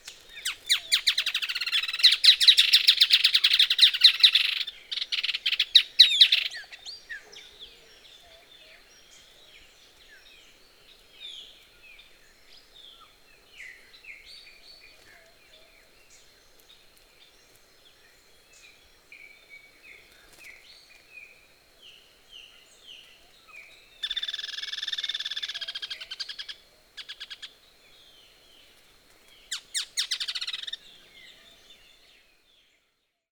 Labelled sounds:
Striated Softtail (Thripophaga macroura)